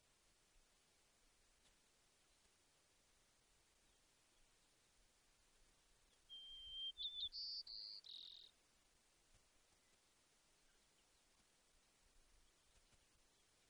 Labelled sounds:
White-crowned Sparrow (Zonotrichia leucophrys)
- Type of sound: song